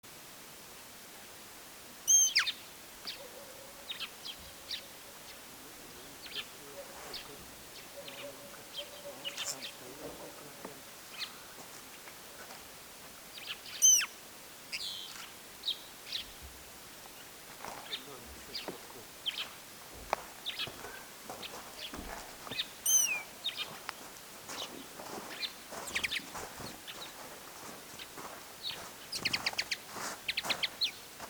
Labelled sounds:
Common Linnet (Linaria cannabina)
- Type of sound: call
- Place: Kuplonga, Kilemarskiy rayon, Respublika Mariy El, Russian Federation
- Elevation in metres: 100
- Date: 2016-04-02 08:00